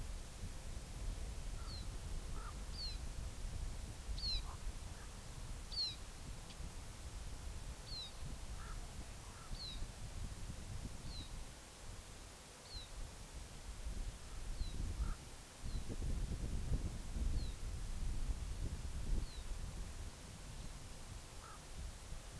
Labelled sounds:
Eurasian Siskin (Spinus spinus)
- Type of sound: call
- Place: Vogelbeobachtung Münsingen (near Gutsbezirk Münsingen), Tübingen, Baden-Württemberg, Germany
- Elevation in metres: 800
- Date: 2012-11-24 08:38